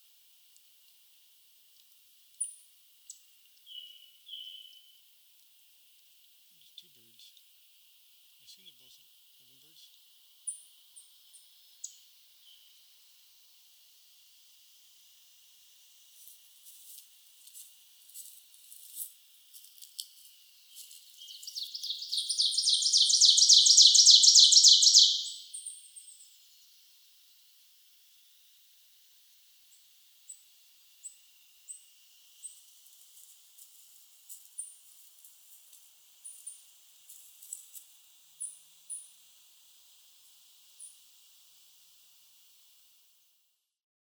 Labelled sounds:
Ovenbird (Seiurus aurocapilla)